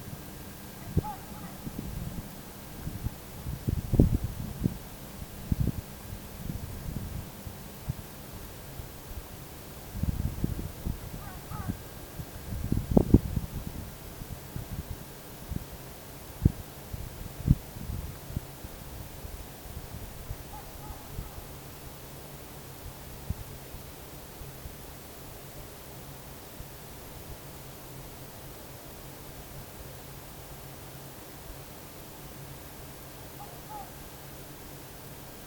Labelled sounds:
Eurasian Eagle-Owl (Bubo bubo)